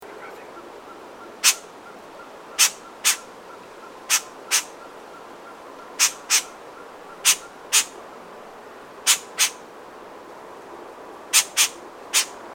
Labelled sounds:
Black Catbird (Melanoptila glabrirostris)
- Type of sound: call
- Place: Quintana Roo, Mexico
- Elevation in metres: 10
- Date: 2012-12-24 08:00